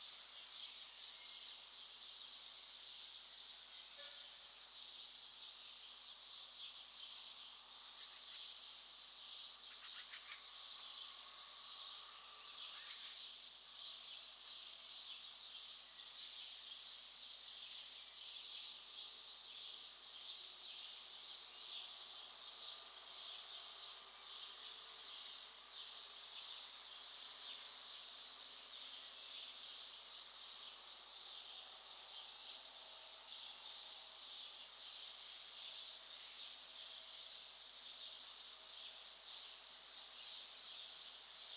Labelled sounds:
Spotted Flycatcher (Muscicapa striata)
- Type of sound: call